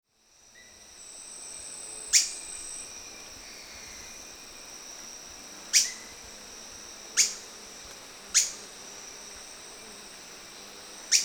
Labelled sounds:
Rufous-rumped Foliage-gleaner (Philydor erythrocercum)
- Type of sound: call
- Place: Régina, montagne tortue, French Guiana
- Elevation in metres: 50
- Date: 2010-09-08